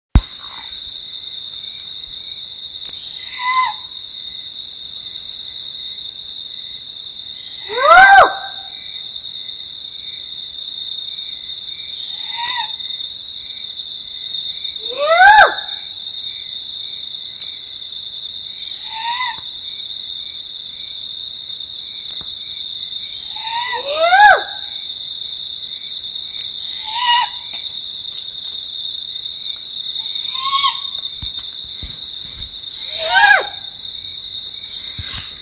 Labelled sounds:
Black-banded Owl (Strix huhula)
- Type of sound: call
- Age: adult, uncertain
- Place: Parque Nacional Iguazú (Ruta 101), Argentina
- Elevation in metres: 240
- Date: 2022-05-07 19:30
- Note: 2 individuos responde a la reproducción de un llamado. La diferencia de tamaño es muy notable y el más pequeño realiza vocalizaciones que recuerda a un reclamo de alimento agitando las alas. El ambiente es Selva en buen estado con gran presencia de emergentes como Guatambú, Cedro y Palo Rosa y Palmitos